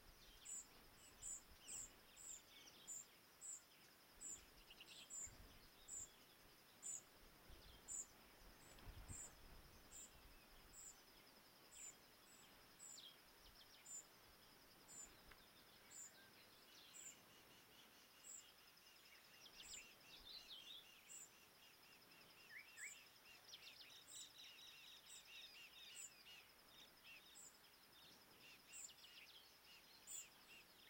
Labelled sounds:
African Grey Flycatcher (Melaenornis microrhynchus)